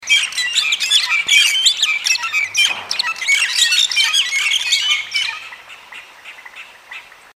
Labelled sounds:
Golden-tufted Mountain Grackle (Macroagelaius imthurni)
- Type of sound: song
- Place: La Escalera, Bolívar, Venezuela
- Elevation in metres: 1400
- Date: 2009-03-20